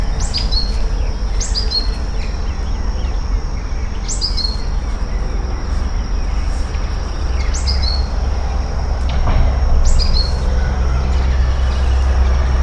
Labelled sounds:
Japanese Tit (Parus minor)
- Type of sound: call
- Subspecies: commixtus
- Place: Meitian Zhou, Wuyuan, Jiangxi Province, China
- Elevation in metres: 80
- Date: 2017-04-23 17:30